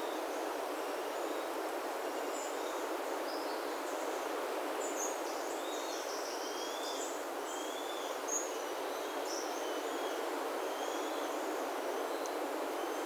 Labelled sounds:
Seychelles Fody (Foudia sechellarum)
- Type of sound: call